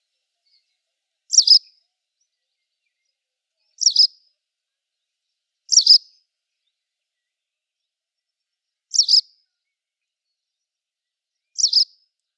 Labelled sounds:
White Wagtail (Motacilla alba)
- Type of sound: call
- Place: Čížkov, Plzeň-jih, Plzeňský kraj, Czech Republic
- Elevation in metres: 550
- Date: 2020-06-15 18:30